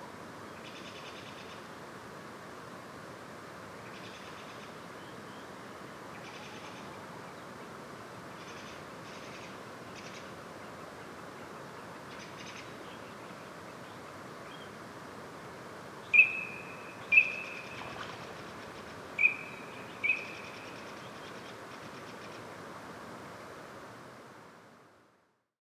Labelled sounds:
Eurasian Teal (Anas crecca)
- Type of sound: call